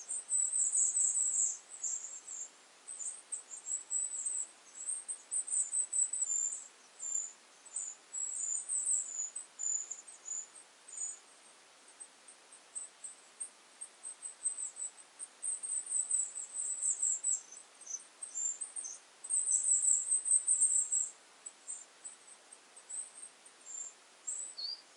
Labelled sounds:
Goldcrest (Regulus regulus)
- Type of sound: call